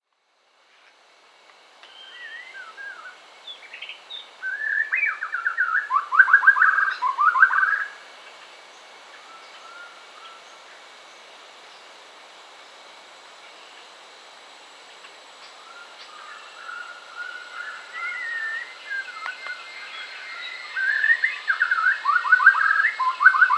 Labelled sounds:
White-crowned Shama (Copsychus stricklandii)
- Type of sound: song
- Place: Rainforest Discovery Centre, Sandakan, Sabah, Malaysia
- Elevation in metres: 50
- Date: 2017-12-24 09:08